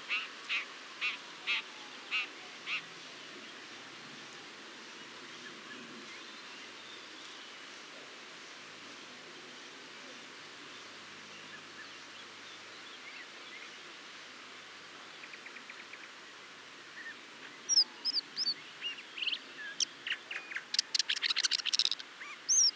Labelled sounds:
Red-backed Shrike (Lanius collurio)
- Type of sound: song